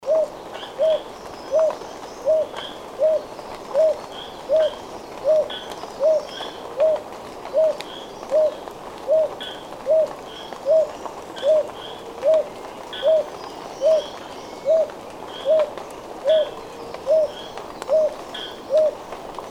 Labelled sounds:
Bronze Ground Dove (Pampusana beccarii)
- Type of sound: song
- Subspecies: solomonensis
- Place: Chupukama Ridge Guadalcanal 1360m, Solomon Islands
- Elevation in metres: 1430
- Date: 2015-09-16 07:32